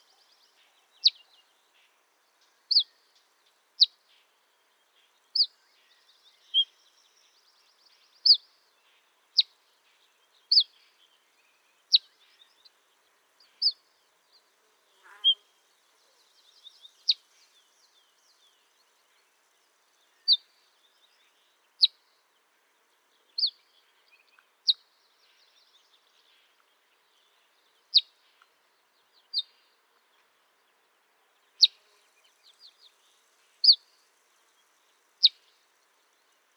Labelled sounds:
Ortolan Bunting (Emberiza hortulana)
- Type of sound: call